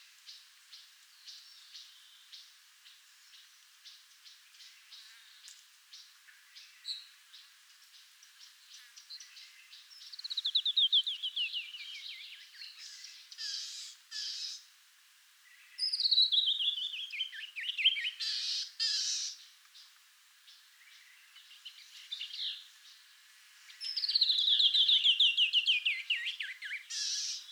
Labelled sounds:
Canyon Wren (Catherpes mexicanus)